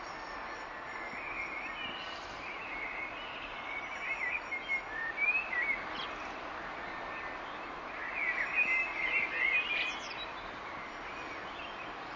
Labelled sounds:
Common Blackbird (Turdus merula)